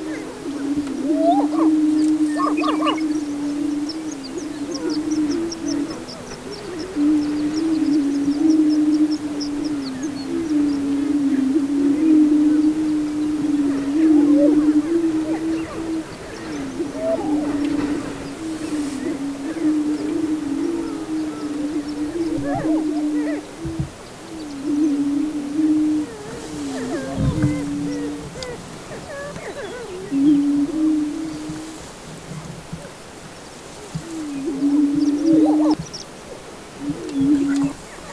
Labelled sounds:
Greater Prairie Chicken (Tympanuchus cupido)